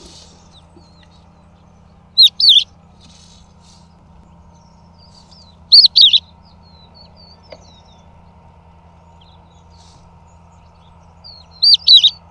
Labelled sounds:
Crested Lark (Galerida cristata)
- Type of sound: call